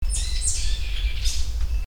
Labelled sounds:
Black-throated Shrike-Tanager (Lanio aurantius)
- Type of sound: call
- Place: Laguna Lachuá National Park, Alta Verapaz, Guatemala
- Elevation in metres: 200
- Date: 2001-01-26